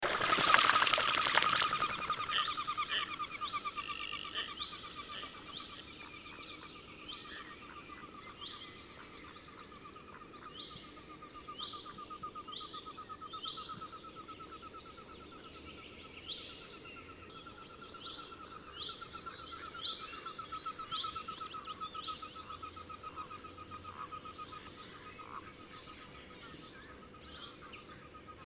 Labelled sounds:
Common Goldeneye (Bucephala clangula)
- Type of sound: call
- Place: Ryholm, Västergötland, Sweden
- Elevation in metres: 90
- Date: 2012-04-27 19:23
- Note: Wingbeats and call from a flushed male